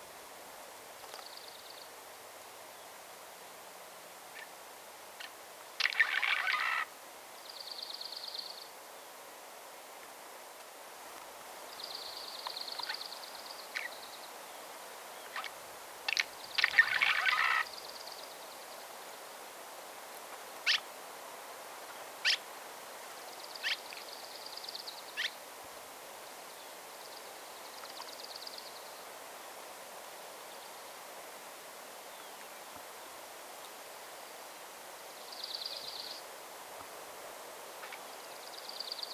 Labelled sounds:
Greater Striped Swallow (Cecropis cucullata)
- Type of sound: flight call, song
- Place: Wakkerstroom "Lark Loop", Pixley Ka Seme Local Municipality, Eastvaal District Council, Mpumalanga, South Africa
- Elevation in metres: 1900
- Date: 2019-11-02 07:37